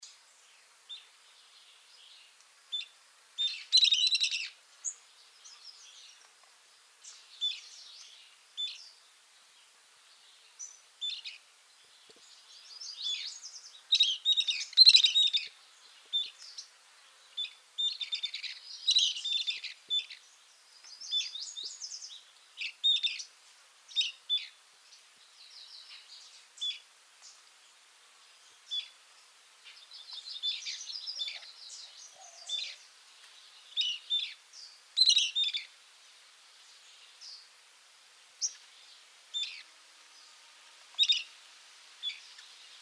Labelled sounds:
Northern Beardless Tyrannulet (Camptostoma imberbe)
- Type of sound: call
- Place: San Bernardino National Wildlife Refuge, Cochise County, Arizona, United States
- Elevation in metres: 1100
- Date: 2006-05-01 09:45
- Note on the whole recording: interaction calls of a pair; long cut divided into two, this the second part